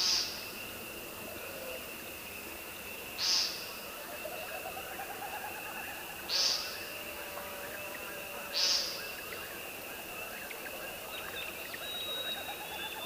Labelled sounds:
American Woodcock (Scolopax minor)